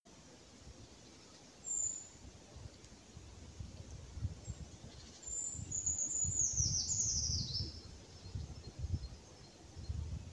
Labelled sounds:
Eurasian Treecreeper (Certhia familiaris)
- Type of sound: call, song
- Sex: male
- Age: adult
- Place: Sarvaš, Osijek Oblast, Osijek-Baranja County, Croatia
- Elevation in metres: 90
- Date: 2022-02-15 09:00